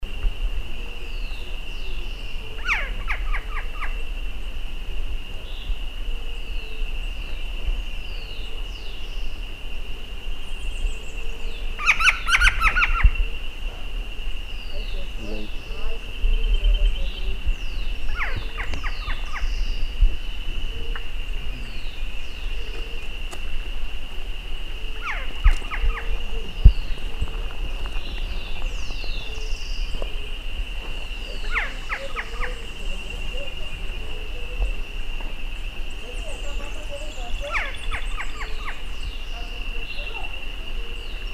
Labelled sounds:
White-tipped Quetzal (Pharomachrus fulgidus)
- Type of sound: call
- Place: RNA El Dorado, Sierra de Santa Marta, Magdalena, Colombia
- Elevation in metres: 2200
- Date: 2007-06-24 06:11
- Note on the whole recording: a female, response to playback